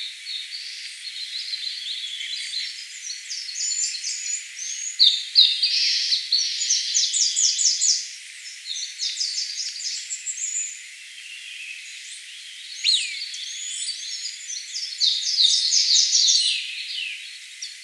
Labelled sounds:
Streak-headed Antbird (Drymophila striaticeps)
- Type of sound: song